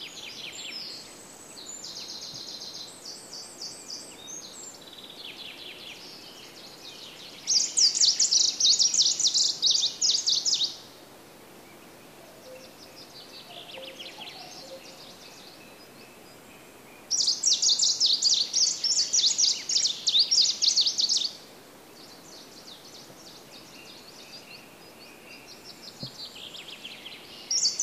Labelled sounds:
Green Warbler (Phylloscopus nitidus)
- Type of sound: song